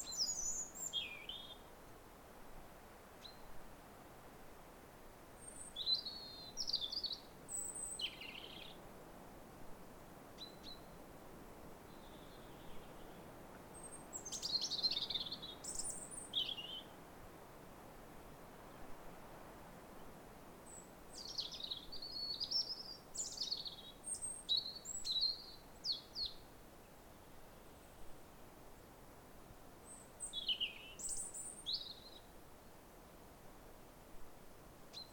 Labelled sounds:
European Robin (Erithacus rubecula)
- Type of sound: song